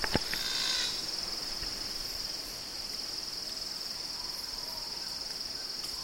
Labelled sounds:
Spangled Drongo (Dicrurus bracteatus)
- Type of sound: call
- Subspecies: morotensis
- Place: East Morotai, Morotai Island, North Maluku, Indonesia
- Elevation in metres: 600
- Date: 2014-07-02 07:21
- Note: Same bird as XC194779, in primary forest